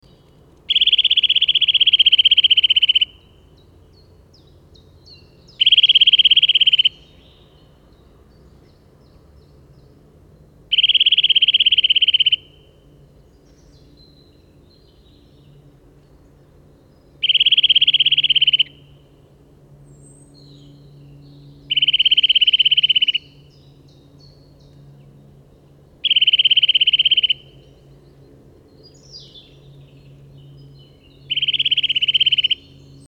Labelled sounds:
Eurasian Nuthatch (Sitta europaea)
- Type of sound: song
- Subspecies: caesia
- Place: Jaulnes, Seine-et-Marne, Île-de-France, France
- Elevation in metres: 50
- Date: 2016-03-24 13:00